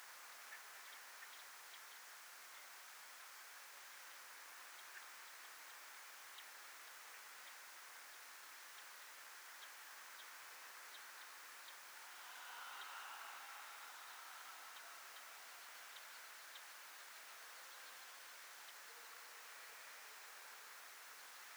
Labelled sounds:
Northern Shoveler (Spatula clypeata)
- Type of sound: flight call
- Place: Plaça Vila VNG - Catalunya, Spain
- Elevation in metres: 20
- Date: 2023-04-03 02:18
- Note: NocMig in the catalan coast. See also XC634261